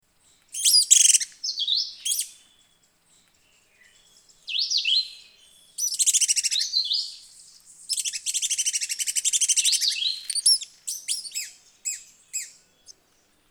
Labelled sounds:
Slaty-capped Flycatcher (Leptopogon superciliaris)
- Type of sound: call
- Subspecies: superciliaris
- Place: Milpe, Pichincha, Ecuador
- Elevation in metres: 1200
- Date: 2012-08-25 07:20
- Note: Calls in response to playback of XC108605, from one of a pair following a large mixed flock